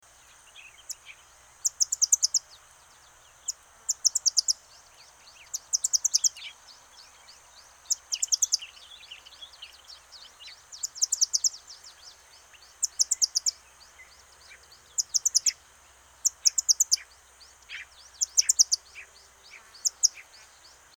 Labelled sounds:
Marsh Widowbird (Euplectes hartlaubi)
- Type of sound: call
- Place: Kamfinsa Area, Copperbelt Province, Zambia
- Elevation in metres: 1200
- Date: 2023-03-19